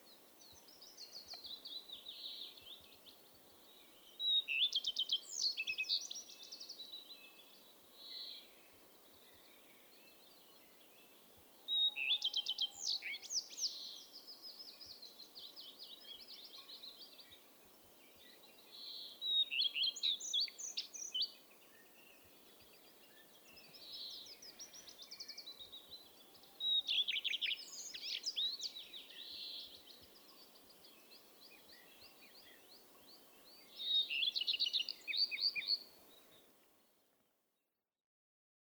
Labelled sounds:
Common Redstart (Phoenicurus phoenicurus)
- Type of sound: song